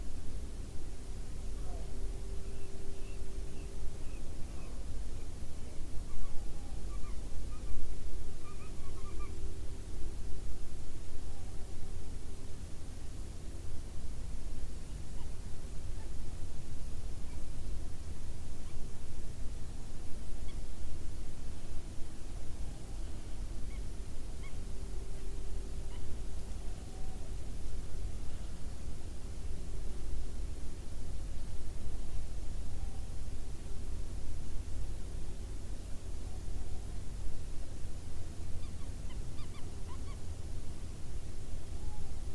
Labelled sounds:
Black-tailed Godwit (Limosa limosa)
- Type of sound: flight call, nocturnal flight call
- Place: Flamborough, East Riding of Yorkshire, United Kingdom
- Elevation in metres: 40
- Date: 2022-04-13 23:10